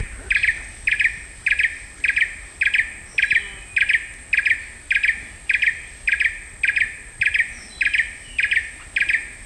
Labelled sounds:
Blue-eared Barbet (Psilopogon duvaucelii)
- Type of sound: song
- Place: Beaufort, Bahagian Pedalaman, Sabah, Malaysia
- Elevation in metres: 20
- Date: 2018-09-08 10:30